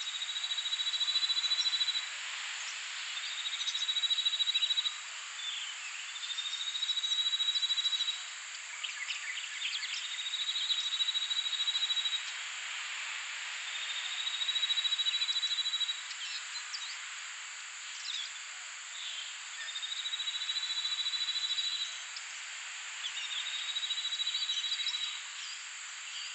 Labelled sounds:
Asian Brown Flycatcher (Muscicapa dauurica)
- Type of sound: subsong